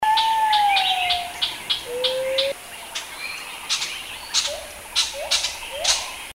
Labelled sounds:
Ochraceous Bulbul (Alophoixus ochraceus)
- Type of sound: call
- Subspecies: ochraceus
- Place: Kaeng Krachan National Park, KM 26-29, Phetchaburi, Thailand
- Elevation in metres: 750
- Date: 2012-01-25
- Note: Several birds moving through the foliage next to the road, plus White-handed Gibbon